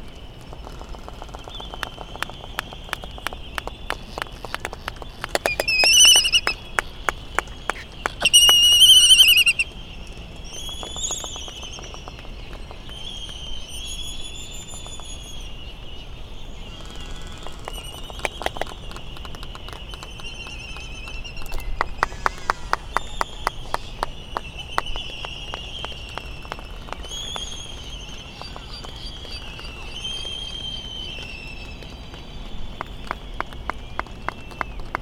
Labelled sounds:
Laysan Albatross (Phoebastria immutabilis)